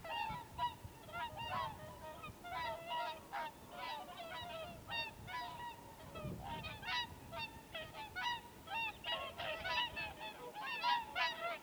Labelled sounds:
Whooper Swan (Cygnus cygnus)
- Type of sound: flight call